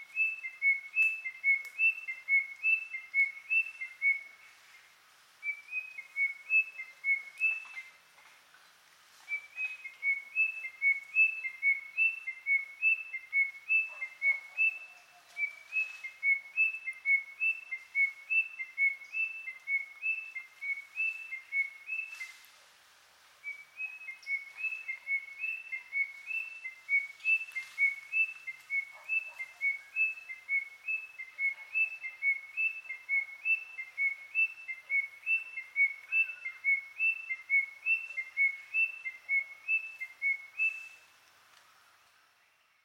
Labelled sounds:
Rüppell's Robin-Chat (Cossypha semirufa)
- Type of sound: song